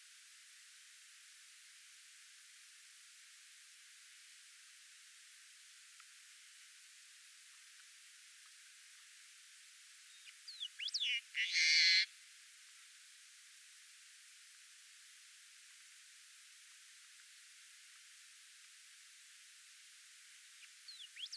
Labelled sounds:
Long-tailed Meadowlark (Leistes loyca)
- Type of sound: song